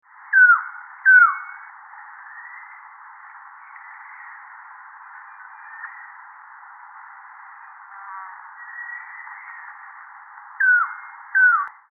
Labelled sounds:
Collared Trogon (Trogon collaris)
- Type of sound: call
- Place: Cerro Punta, Chiriqui province, Panama
- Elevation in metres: 2000
- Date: 2005-03-20